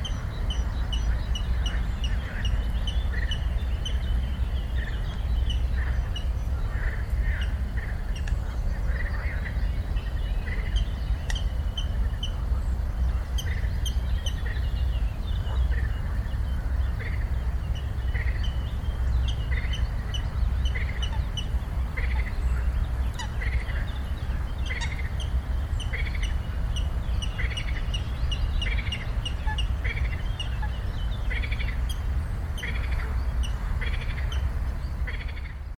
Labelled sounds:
Water Rail (Rallus aquaticus)
- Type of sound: call